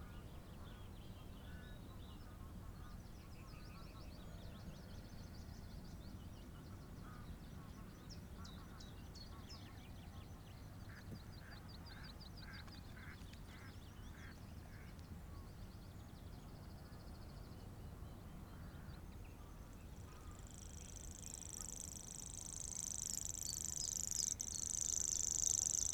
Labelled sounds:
Common Grasshopper Warbler (Locustella naevia)
- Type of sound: song